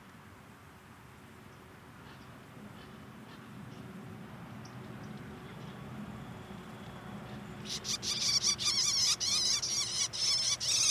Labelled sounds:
Red-backed Shrike (Lanius collurio)